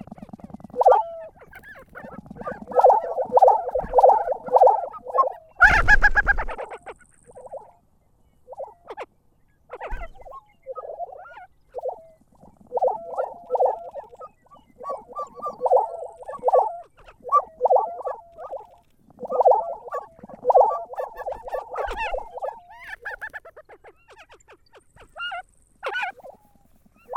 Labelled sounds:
Lesser Prairie Chicken (Tympanuchus pallidicinctus)
- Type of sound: lekking